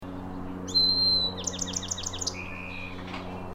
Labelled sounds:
Song Sparrow (Melospiza melodia)
- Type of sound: song
- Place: Swan Lake, Victoria, Vancouver Island, BC, Canada
- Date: 2013-03-24 10:18